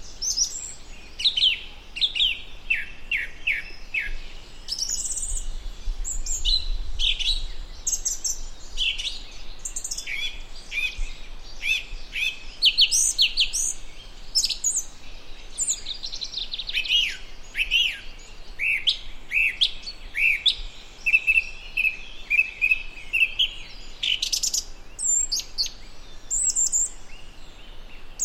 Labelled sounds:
Song Thrush (Turdus philomelos)
- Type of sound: song